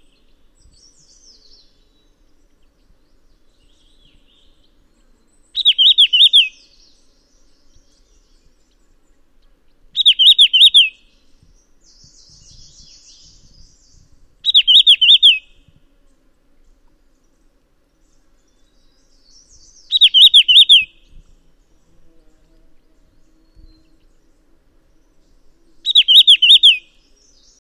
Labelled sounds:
Tawny-breasted Wren-Babbler (Spelaeornis longicaudatus)
- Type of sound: song